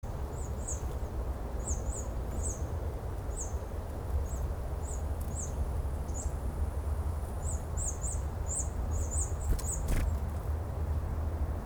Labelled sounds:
Hawfinch (Coccothraustes coccothraustes)
- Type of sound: call
- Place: Cheboksary, gorod Cheboksary, Республика Чувашская - Чувашия, Russian Federation
- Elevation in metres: 190
- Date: 2013-09-03 14:30